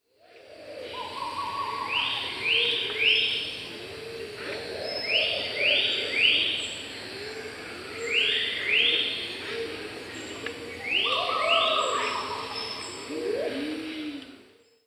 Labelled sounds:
Pale-blue Monarch (Hypothymis puella)
- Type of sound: song
- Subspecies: puella
- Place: Sulawesi: Tangkoko lowlands, Indonesia
- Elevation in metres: 30
- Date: 2018-05-05 07:00